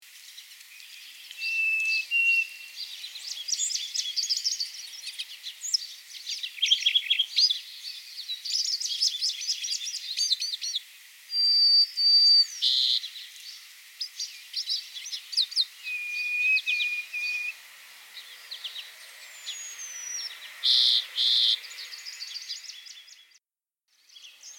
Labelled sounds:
Harris's Sparrow (Zonotrichia querula)
- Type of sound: call, song
- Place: Powderhorn Park, Minneapolis, Hennepin, Minnesota, United States
- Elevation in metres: 260
- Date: 2013-05-15 07:09
- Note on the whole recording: A flock of approximately 8 birds foraging on the ground next to a children's playground in an urban park. Sometimes fleeing to nearby bush for cover, or flying up into small trees. Same group as XC133699, with most of the same vocalization types described there. Two segments, interrupted by very loud airplane. Recorded with internal microphone of Olympus LS-10S. Significantly filtered low frequencies for airplane, urban noise, etc